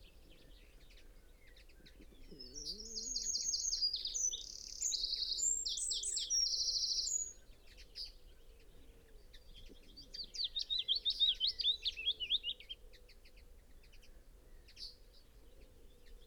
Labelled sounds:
Willow Warbler (Phylloscopus trochilus)
- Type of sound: song